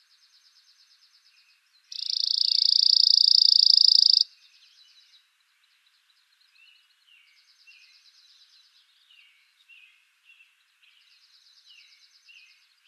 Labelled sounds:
Chipping Sparrow (Spizella passerina)
- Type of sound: song